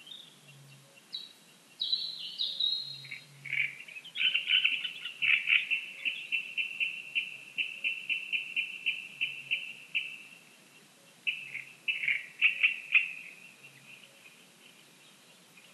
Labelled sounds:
Water Rail (Rallus aquaticus)
- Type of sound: song